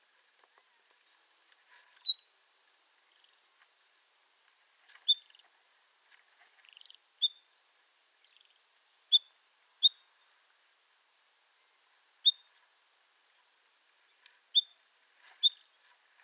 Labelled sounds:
Abert's Towhee (Melozone aberti)